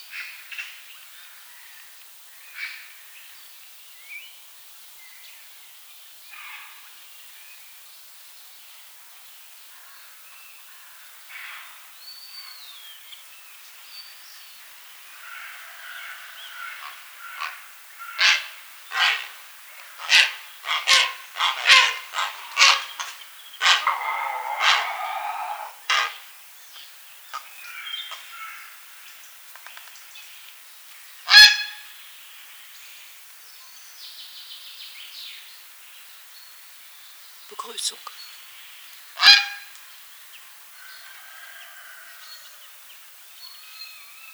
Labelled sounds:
Grey Heron (Ardea cinerea)
- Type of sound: call